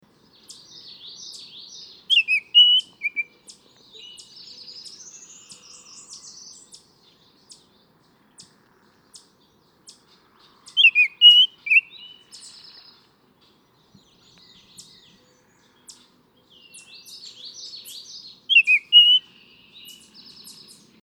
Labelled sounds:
Baltimore Oriole (Icterus galbula)
- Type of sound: song
- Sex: male
- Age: adult
- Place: Lancy Brook Wetlands Brookline / Mason, Hillsborough County, New Hampshire, United States
- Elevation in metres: 110
- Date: 2020-05-17 12:30